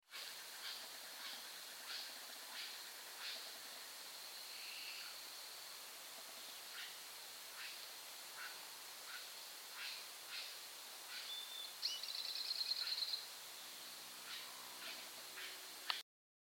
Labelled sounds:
Southern Beardless Tyrannulet (Camptostoma obsoletum)
- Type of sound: song
- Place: Belo Oriente, Minas Gerais, Brazil
- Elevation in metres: 260
- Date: 2014-03-28 11:00